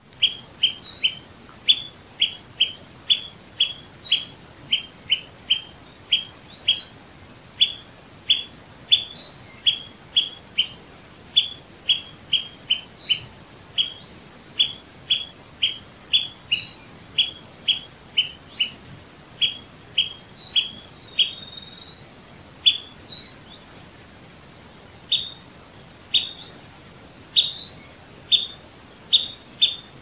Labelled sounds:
Olivaceous Woodcreeper (Sittasomus griseicapillus)
- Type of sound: call
- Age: adult
- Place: Centro de Desenvolvimento Sustentável Guaçu-Virá, Castelo, Espírito Santo, Brazil
- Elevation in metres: 1100
- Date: 2017-09-30 08:00